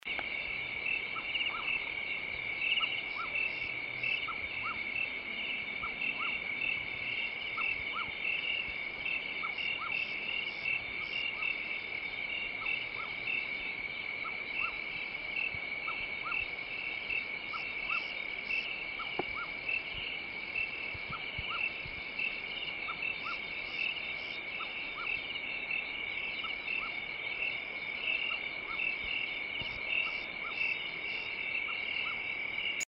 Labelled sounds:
Freckled Nightjar (Caprimulgus tristigma)
- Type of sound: song
- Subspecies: tristigma
- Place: Gembe Hills, Kenya
- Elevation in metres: 1500
- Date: 2017-11-27 19:30